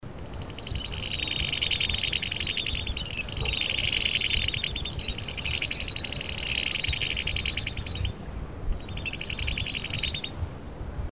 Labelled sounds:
Common Babbler (Argya caudata)
- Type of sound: call
- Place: Ramling Dist Kolhapur Tal Hatkangale Maharashtra India, India
- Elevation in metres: 600
- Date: 2001-04-12 09:00
- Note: Group of bird harshly communicating birds found disturbed